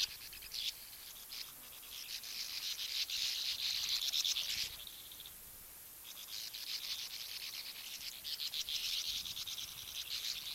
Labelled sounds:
Sand Martin (Riparia riparia)